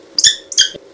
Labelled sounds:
Japanese Sparrowhawk (Accipiter gularis)
- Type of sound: call
- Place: Baikal Ringing Station, Tankhoy, Irkutsk, Russian Federation
- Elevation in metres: 440
- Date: 2018-05-22 10:57